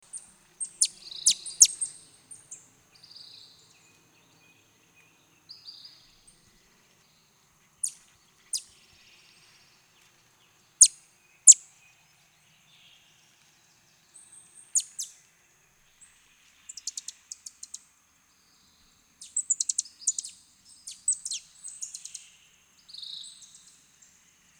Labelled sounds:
Olive-capped Warbler (Setophaga pityophila)
- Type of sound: call
- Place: The Y, South Abaco, Bahamas
- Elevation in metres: 10
- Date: 2016-05-19 07:30
- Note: calls from the same pair as in XC331858, in response to pishing